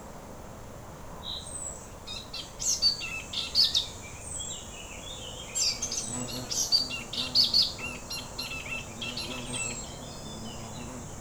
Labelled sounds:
Eurasian Blackcap (Sylvia atricapilla)